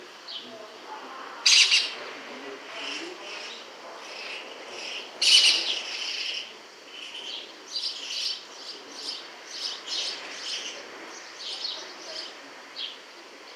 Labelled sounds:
Lesser Kestrel (Falco naumanni)
- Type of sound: flight call
- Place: Saint-Pons-de-Mauchiens, Hérault, Occitanie, France
- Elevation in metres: 90
- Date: 2017-07-02 09:00